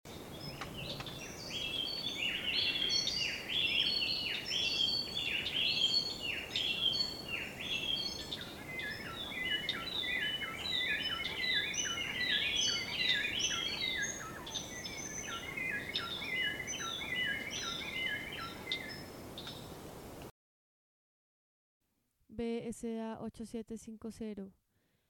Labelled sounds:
Grey-breasted Wood Wren (Henicorhina leucophrys)
- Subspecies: leucophrys